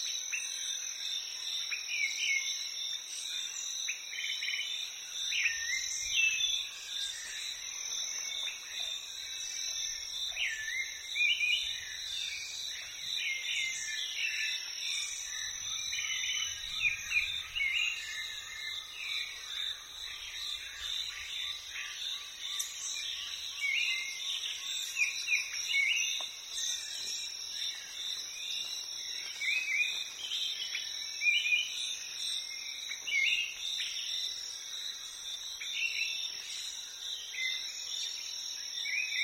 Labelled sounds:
White-throated Thrush (Turdus assimilis)
- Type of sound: song